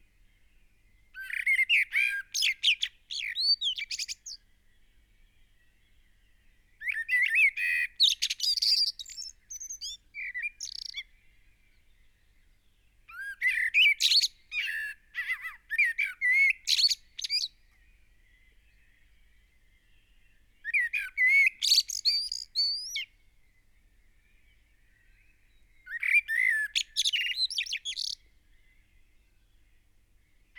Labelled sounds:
Common Blackbird (Turdus merula)
- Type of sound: song